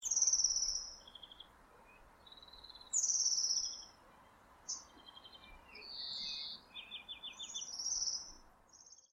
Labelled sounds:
European Serin (Serinus serinus)
- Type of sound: call
- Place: Miradouro do Vale do Cávado, Braga, Portugal
- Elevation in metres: 180
- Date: 2023-06-05 18:13